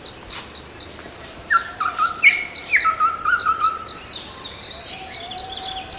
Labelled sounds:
Yellow-throated Nicator (Nicator vireo)
- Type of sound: song
- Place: Semuliki Forest NP, Uganda
- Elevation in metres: 700
- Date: 2013-02-26 00:00